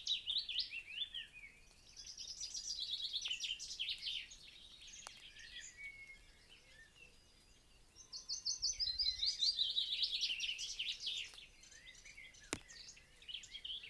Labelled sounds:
Common Chaffinch (Fringilla coelebs)
- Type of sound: song